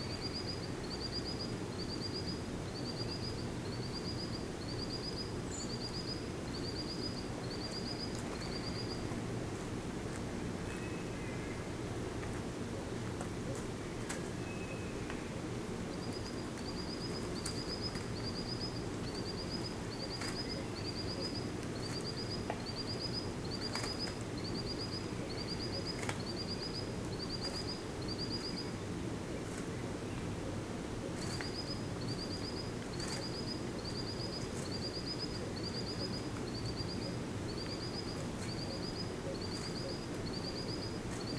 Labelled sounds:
Common Sandpiper (Actitis hypoleucos)
- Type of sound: call